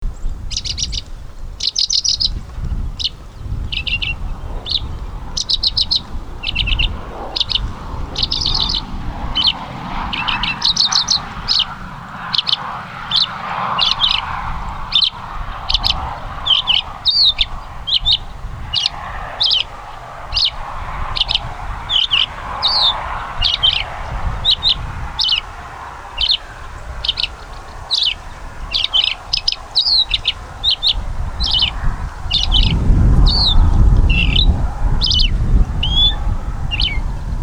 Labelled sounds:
Melodious Lark (Mirafra cheniana)
- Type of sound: call, flight call, mimicry/imitation
- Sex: male
- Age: adult
- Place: Grassland on Tierpoort rd near Jagersfontein rd, Bloemfontein, Free State, South Africa
- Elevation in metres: 1400
- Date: 2021-01-13 11:30
- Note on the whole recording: calling from fence perch